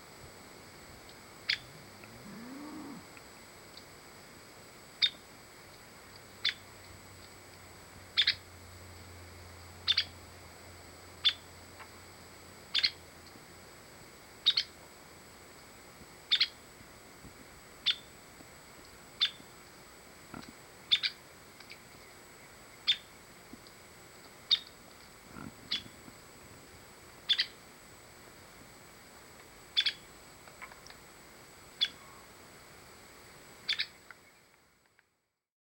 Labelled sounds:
White-spotted Woodpecker (Veniliornis spilogaster)
- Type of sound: call